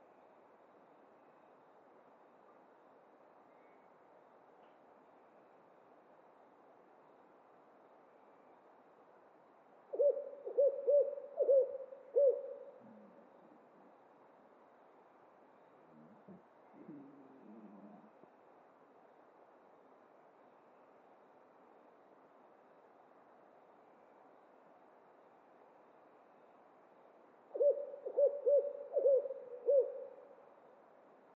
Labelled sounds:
Fulvous Owl (Strix fulvescens)
- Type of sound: song